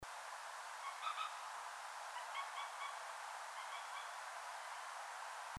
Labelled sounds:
Eurasian Coot (Fulica atra)
- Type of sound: flight call
- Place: Holskottelanden, Enschede, Overijssel, Netherlands
- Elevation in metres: 40
- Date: 2019-04-02 04:47
- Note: I have recntly picked up night time recording. Believe ID to be correct, but am learning phase